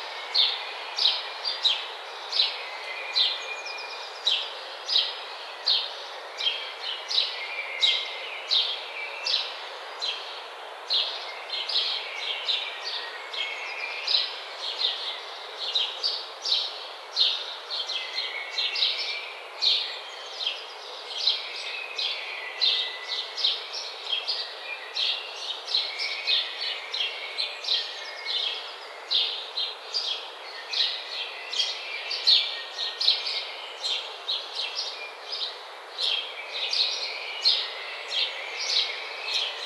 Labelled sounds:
House Sparrow (Passer domesticus)
- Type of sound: song